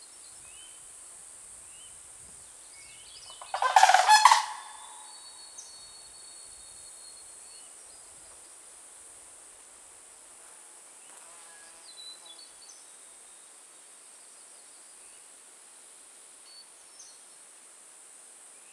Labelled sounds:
Sandhill Crane (Antigone canadensis)
- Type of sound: call
- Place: Forest Road 3344 east of Michigan 123, Hiawatha National Forest, Chippewa, Michigan, United States
- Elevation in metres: 260
- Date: 2013-06-27 13:38
- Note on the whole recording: Two birds foraging in mixed woods and marsh. Calls were in response to our presence. High pass filter at (I think) 500 Hz. Track was cut in a number of places to shorten intervals between calls and remove noise